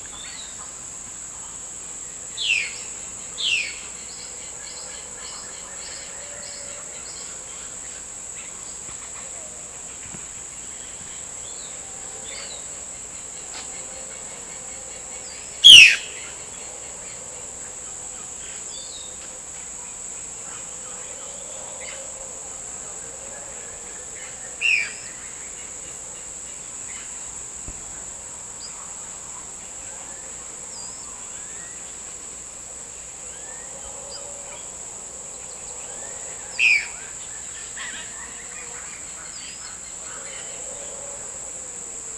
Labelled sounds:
Violaceous Jay (Cyanocorax violaceus)
- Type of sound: song
- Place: Finca La Bretaña, Vereda Guaracuara, San Luis de Palenque, Casanare, Colombia
- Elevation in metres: 190
- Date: 2012-07-12 09:20
- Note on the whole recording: Bosque de Galeria.Reference:OHMJPLDA700